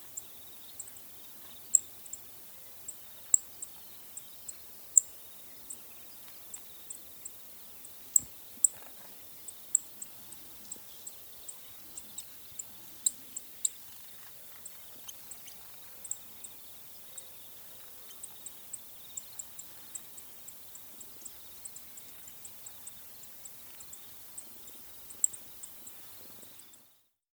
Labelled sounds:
Bell's Sparrow (Artemisiospiza belli)